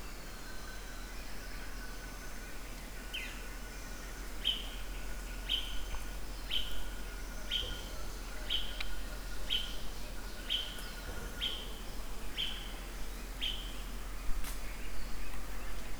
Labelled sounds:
Lesser Honeyguide (Indicator minor)
- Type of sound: song